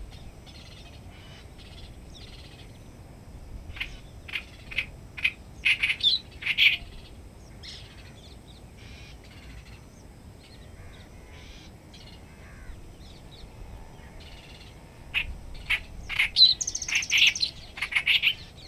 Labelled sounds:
Clamorous Reed Warbler (Acrocephalus stentoreus)
- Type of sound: call